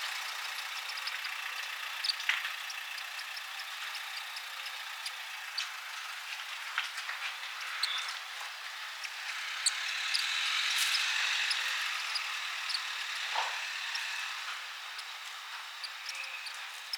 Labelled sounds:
Indian Silverbill (Euodice malabarica)
- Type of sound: alarm call, call, flight call
- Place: Cagnes-sur-Mer, Alpes-Maritimes, Provence-Alpes-Côte d'Azur, France
- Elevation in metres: 10
- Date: 2019-04-05 09:00